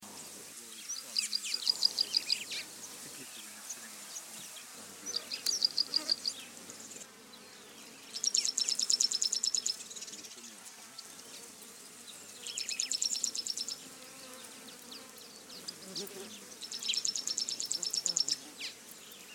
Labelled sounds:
Black-chested Prinia (Prinia flavicans)
- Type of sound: song
- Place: Suikerbosrand Nature Reserve, Gauteng, South Africa
- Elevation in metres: 1600
- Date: 2017-10-01 11:30